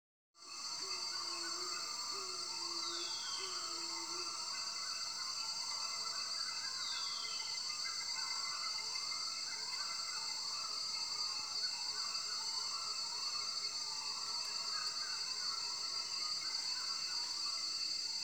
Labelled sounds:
Congo Peafowl (Afropavo congensis)
- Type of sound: song
- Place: Monkoto, Monkoto, Tshuapa, Congo (Democratic Republic)
- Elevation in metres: 360
- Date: 2017-09-21 08:30